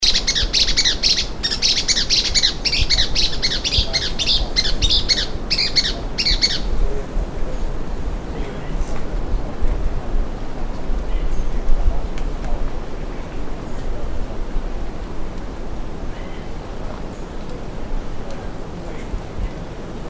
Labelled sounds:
Rufous-breasted Chat-Tyrant (Ochthoeca rufipectoralis)
- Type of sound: call
- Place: Soata (Reserva de Aves para Amazilia castaneiventris y Macroagelaius), Colombia
- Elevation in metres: 2300
- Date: 2012-02-09 06:44